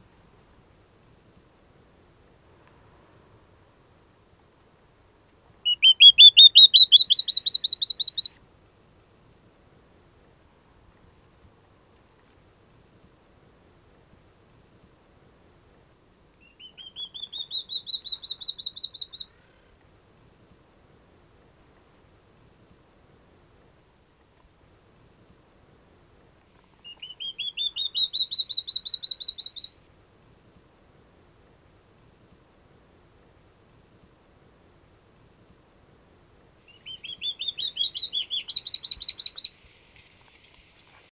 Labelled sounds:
Crescent-faced Antpitta (Grallaricula lineifrons)
- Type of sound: song